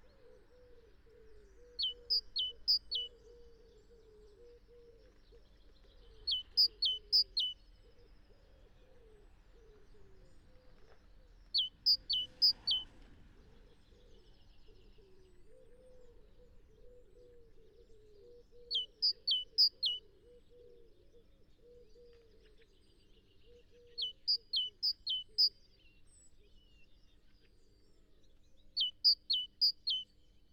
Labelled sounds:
Great Tit (Parus major)
- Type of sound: song